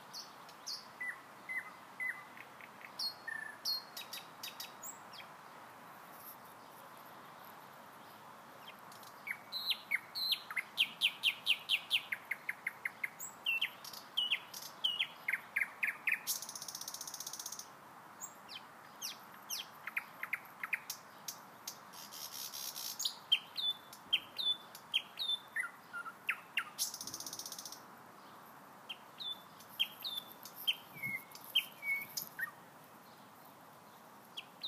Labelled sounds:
Thrush Nightingale (Luscinia luscinia)
- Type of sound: song